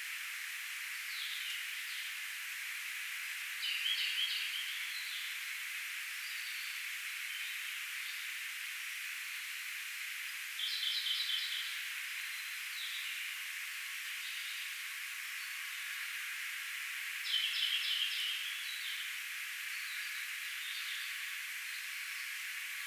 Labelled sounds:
Siberian Blue Robin (Larvivora cyane)
- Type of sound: song